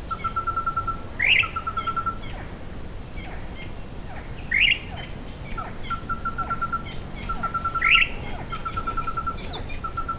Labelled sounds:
Green Tinkerbird (Pogoniulus simplex)
- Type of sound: song